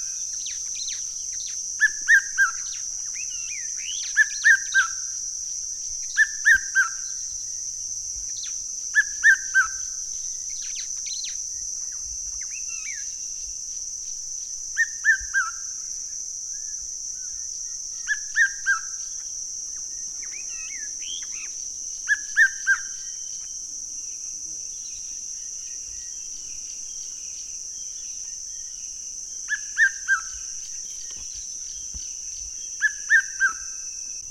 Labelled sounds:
Red-chested Cuckoo (Cuculus solitarius)
- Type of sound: call